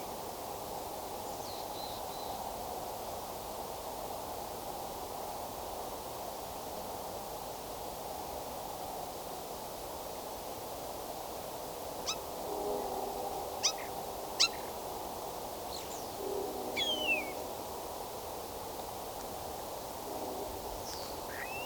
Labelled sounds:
Common Starling (Sturnus vulgaris)
- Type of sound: song
- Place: Forest Vale Cementery, Helena, Lewis and Clark County, Montana, United States
- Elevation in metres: 1100
- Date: 2017-03-11 08:14